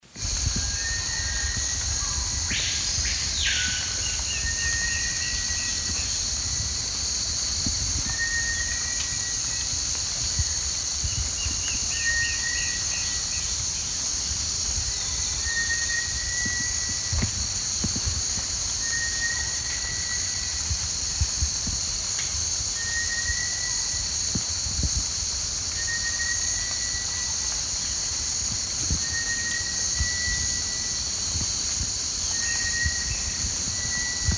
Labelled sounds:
Little Tinamou (Crypturellus soui)
- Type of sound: call
- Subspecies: nigriceps
- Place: Orellana: 'Maxus' road km 37 (27 km SSE Pompeya), Ecuador
- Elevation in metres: 250
- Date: 1994-07-02 7:00